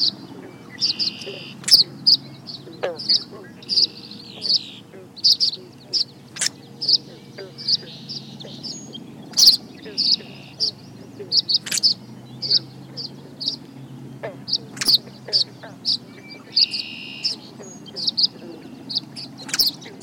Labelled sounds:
Tree Swallow (Tachycineta bicolor)
- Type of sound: begging call